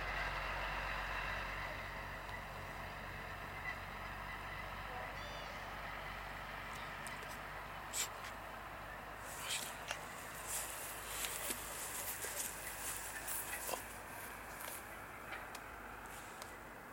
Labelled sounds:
Long-eared Owl (Asio otus)
- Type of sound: call